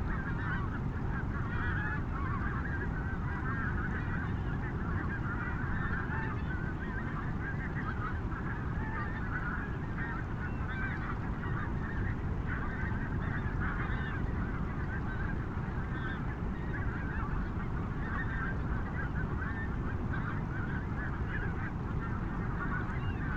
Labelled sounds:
Pink-footed Goose (Anser brachyrhynchus)